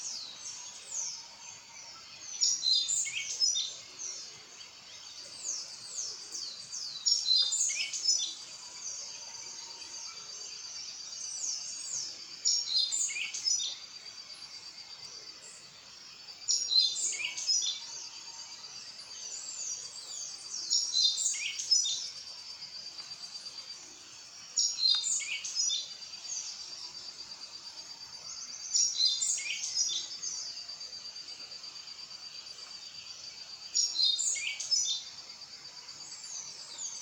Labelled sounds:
Orange-billed Nightingale-Thrush (Catharus aurantiirostris)
- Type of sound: song